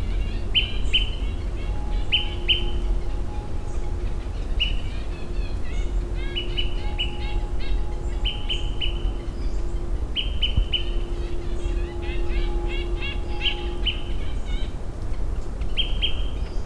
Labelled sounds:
Olive-sided Flycatcher (Contopus cooperi)
- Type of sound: call